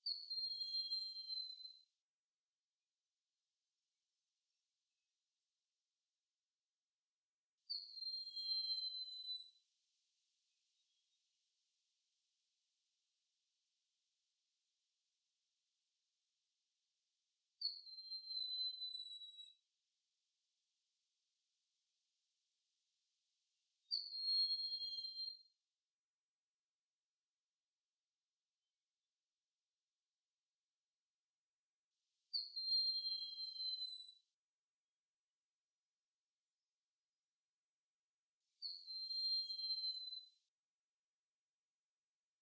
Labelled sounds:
Broad-winged Hawk (Buteo platypterus)
- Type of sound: call